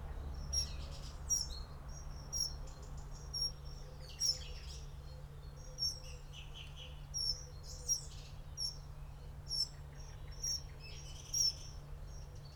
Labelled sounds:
Dunnock (Prunella modularis)